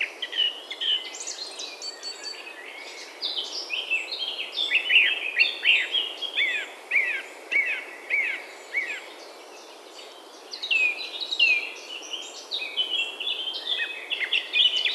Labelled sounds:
Song Thrush (Turdus philomelos)
- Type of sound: song